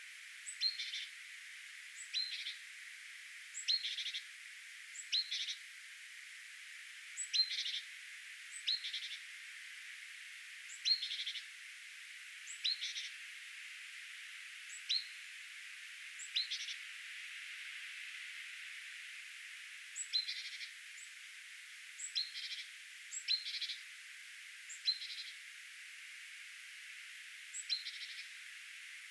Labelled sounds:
Great Tit (Parus major)
- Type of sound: call